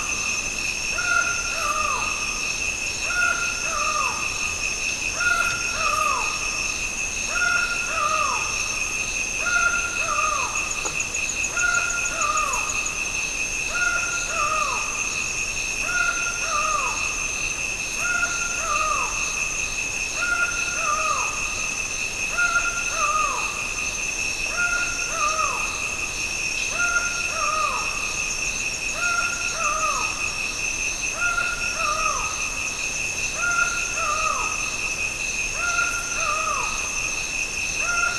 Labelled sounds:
Laughing Falcon (Herpetotheres cachinnans)
- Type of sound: song